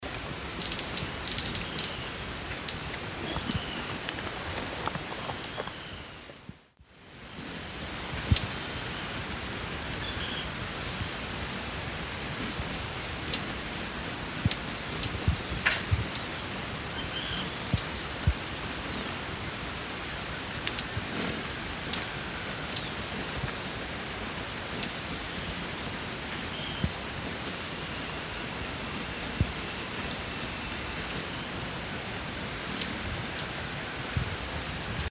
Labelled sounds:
Golden-tailed Sapphire (Chrysuronia oenone)
- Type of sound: feeding calls
- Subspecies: oenone
- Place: Napo: km 35 Narupa-Loreto road, Ecuador
- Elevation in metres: 1080
- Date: 2002-03-19 11:20